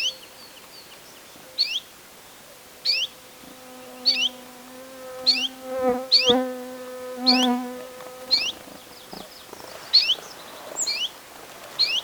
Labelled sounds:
Common Chiffchaff (Phylloscopus collybita)
- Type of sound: alarm call